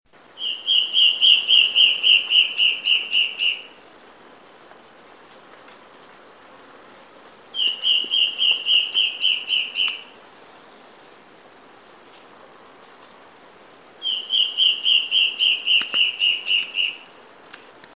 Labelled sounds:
Black-faced Antbird (Myrmoborus myotherinus)
- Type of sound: song
- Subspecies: elegans
- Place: Wildsumaco, 5km NW Guagua Sumaco, Napo, Ecuador
- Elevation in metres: 1450
- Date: 2010-01-19 9:30